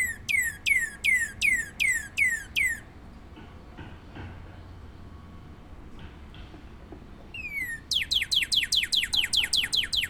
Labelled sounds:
Northern Cardinal (Cardinalis cardinalis)
- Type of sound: song